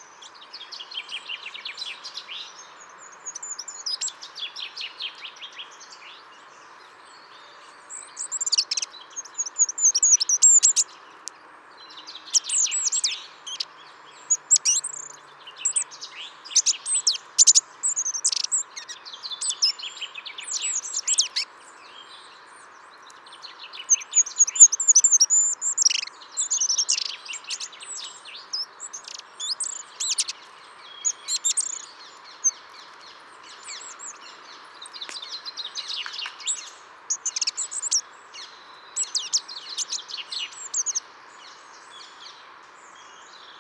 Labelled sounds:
Goldcrest (Regulus regulus)